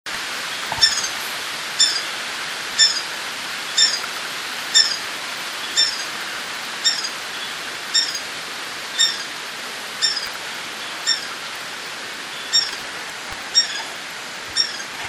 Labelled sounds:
Brazilian Ruby (Clytolaema rubricauda)
- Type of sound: song
- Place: Trilha dos Tucanos, Tapirai, São Paulo, Brazil
- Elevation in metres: 750
- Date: 2018-09-09 15:11